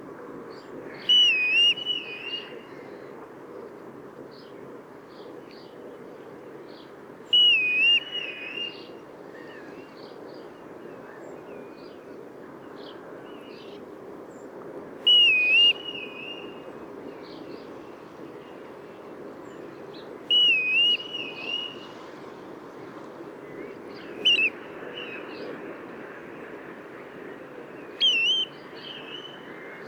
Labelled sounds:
Grey Plover (Pluvialis squatarola)
- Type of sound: flight call
- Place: Goulven, Finistère, Bretagne, France
- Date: 2010-08-13